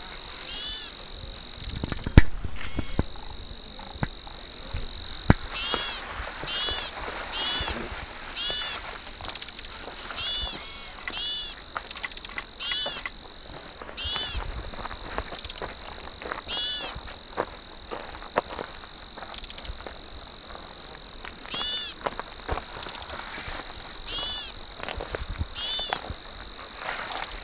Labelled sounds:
Masked Gnatcatcher (Polioptila dumicola)
- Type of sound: song